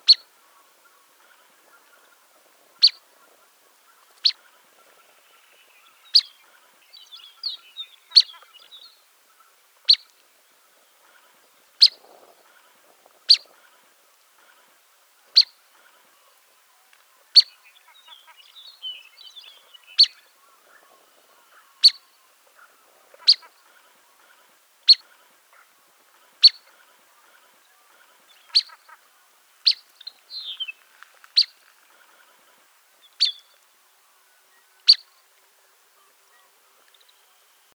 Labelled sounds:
Red Phalarope (Phalaropus fulicarius)
- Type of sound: call